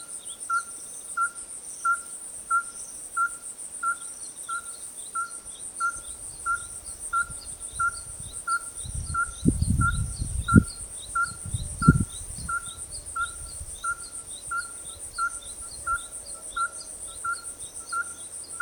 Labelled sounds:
Yellow-fronted Tinkerbird (Pogoniulus chrysoconus)
- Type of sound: song